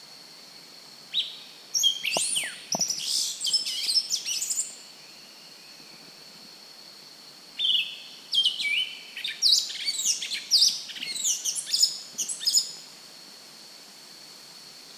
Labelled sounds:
Yellow-legged Thrush (Turdus flavipes)
- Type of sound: song